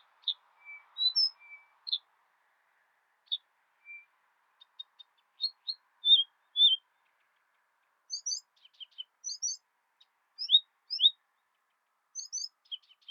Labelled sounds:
Blyth's Reed Warbler (Acrocephalus dumetorum)
- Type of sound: song